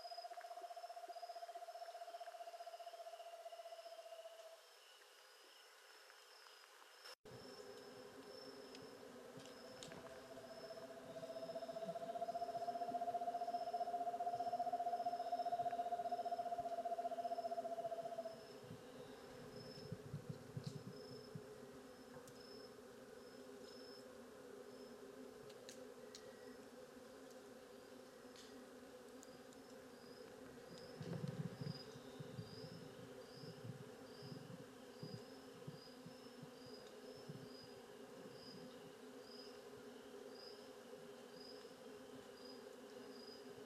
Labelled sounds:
Middle American Screech Owl (Megascops guatemalae)